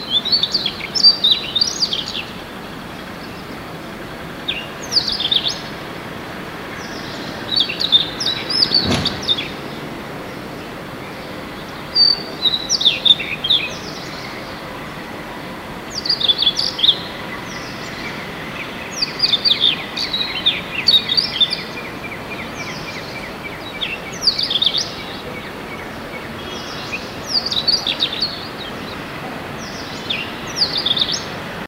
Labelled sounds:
Brown Rock Chat (Oenanthe fusca)
- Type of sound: song